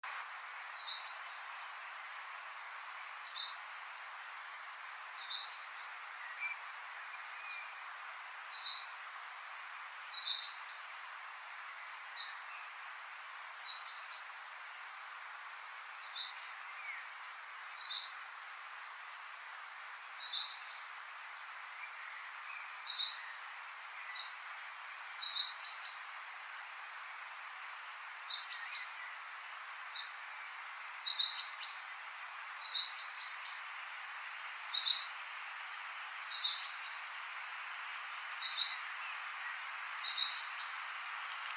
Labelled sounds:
Common Chaffinch (Fringilla coelebs)
- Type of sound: call
- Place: Augsburg, Hugenotten Weg -7brusta.nihol, Germany
- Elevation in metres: 500
- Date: 2017-05-17 04:00
- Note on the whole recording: in mixed forest -- sound was trapped -habi-{cree} .... [most probably recorded with chin. 'shmci recorder'] .. fastened at a bush near a little creek here: **probably male hopping from branch to branch while calling. It is neither alarmed nor excited, only foraging alone{?} ..it is 4 o' Clock earliest morning - - -... all probably! --- selected see & disscussion XC663084 ... No bird seen!!